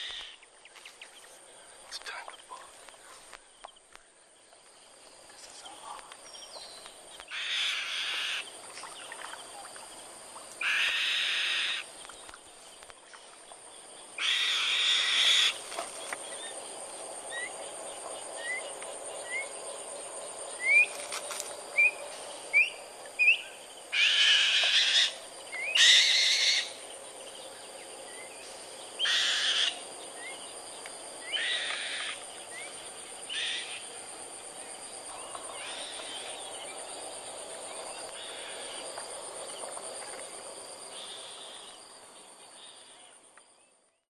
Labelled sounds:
Black-winged Kite (Elanus caeruleus)
- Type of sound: Screech & whistle